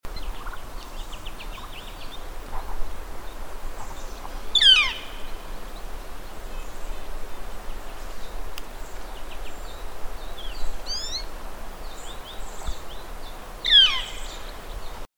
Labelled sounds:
Northern Flicker (Colaptes auratus)